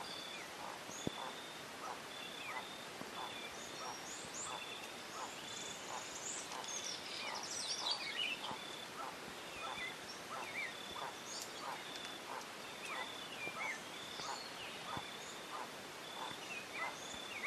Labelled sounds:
Crimson-rumped Toucanet (Aulacorhynchus haematopygus)
- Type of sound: call